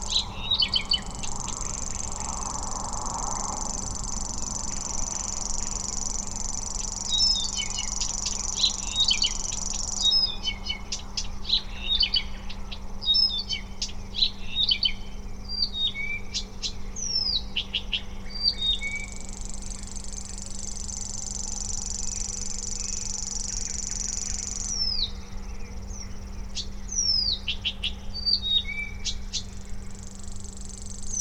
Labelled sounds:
Common Grasshopper Warbler (Locustella naevia)
- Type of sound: song